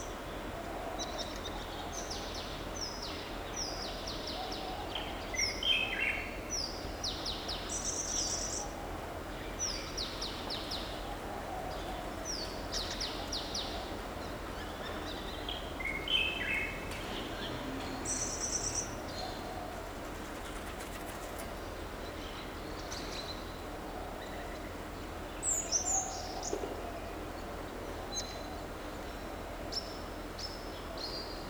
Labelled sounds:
Japanese Tit (Parus minor)
- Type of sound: call